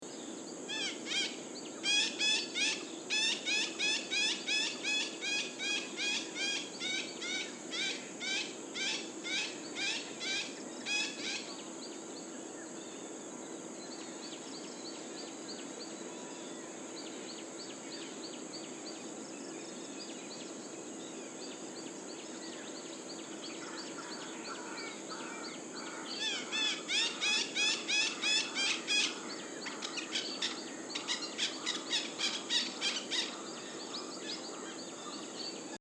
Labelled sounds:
Red-breasted Parakeet (Psittacula alexandri)
- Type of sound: call
- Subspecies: alexandri
- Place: Singapore Kranji Marshes, Singapore
- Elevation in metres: 10
- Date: 2016-08-29 08:26
- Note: single bird calling from top of african tulip